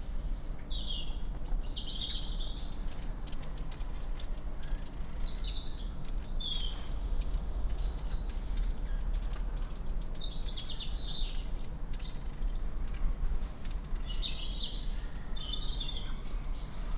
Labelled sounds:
Long-tailed Tit (Aegithalos caudatus)
- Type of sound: call